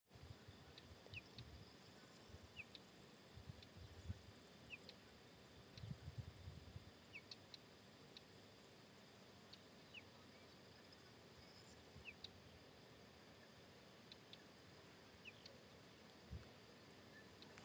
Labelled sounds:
Whinchat (Saxicola rubetra)
- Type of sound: alarm call, call
- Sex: male
- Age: adult
- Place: ZPS Sila grande, Italy
- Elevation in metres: 1600
- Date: 2023-07-05 17:11